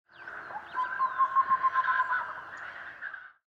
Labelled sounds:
Black-legged Seriema (Chunga burmeisteri)
- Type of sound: song
- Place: Taco Pozo, Chaco, Argentina
- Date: 2013-10-22 07:00